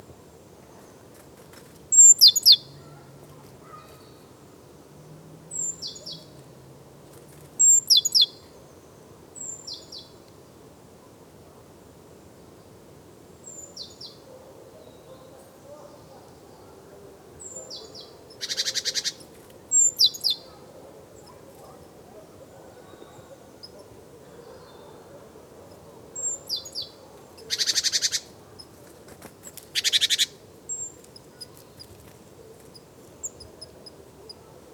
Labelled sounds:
Great Tit (Parus major)
- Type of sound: call, song
- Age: adult
- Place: Jena, Thüringen, Germany
- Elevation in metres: 190
- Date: 2022-01-01 13:56
- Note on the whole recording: In the bushes right next to the path. Not particularly shy. Two to three individuals in the region where the mic was pointed at. Answering each other as can be heard on the recording besides that no observable interaction between the different birds. Slight low cut against the city noise